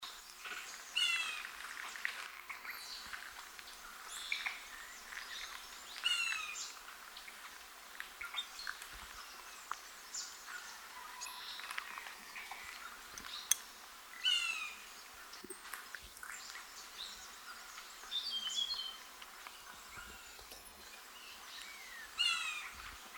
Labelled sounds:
Lesser Yellownape (Picus chlorolophus)
- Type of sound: call
- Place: Kuchegar, Uttara Kannada, Karnataka, India
- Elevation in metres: 70
- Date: 2016-01-10 10:00